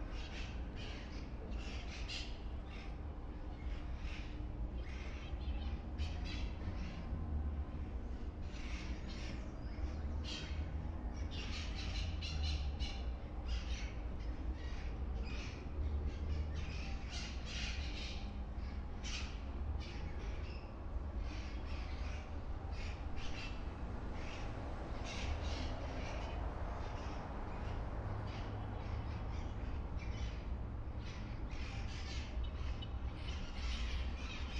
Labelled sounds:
Mitred Parakeet (Psittacara mitratus)
- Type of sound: call